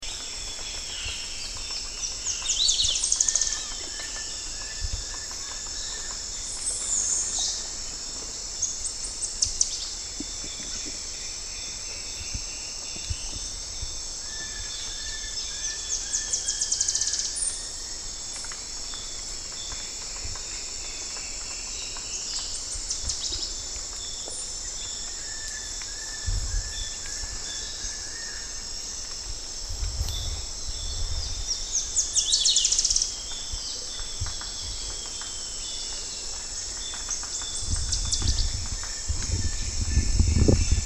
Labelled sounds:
Ash-winged Antwren (Euchrepomis spodioptila)
- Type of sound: song
- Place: Jacareacanga, Pará, Brazil
- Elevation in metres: 190
- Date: 2013-09-03 08:00